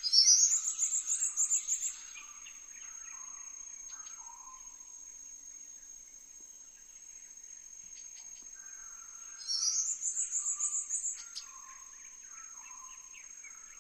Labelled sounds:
Yellow-eyed Black Flycatcher (Melaenornis ardesiacus)
- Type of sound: call